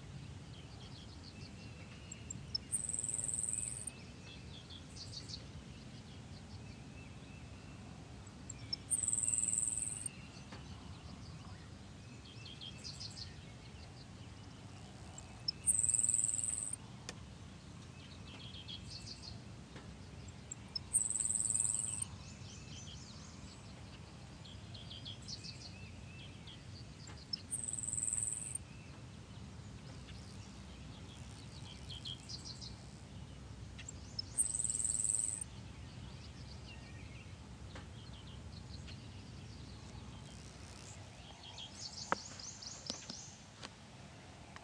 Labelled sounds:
Grasshopper Sparrow (Ammodramus savannarum)
- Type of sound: song